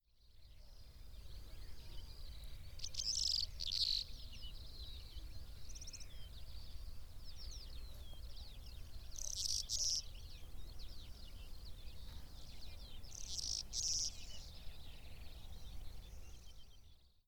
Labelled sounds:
Calandra Lark (Melanocorypha calandra)
- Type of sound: song
- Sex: male
- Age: adult
- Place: São Marcos da Ataboeira, Castro Verde, Beja District, Portugal
- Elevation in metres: 280
- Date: 2022-05-21 07:00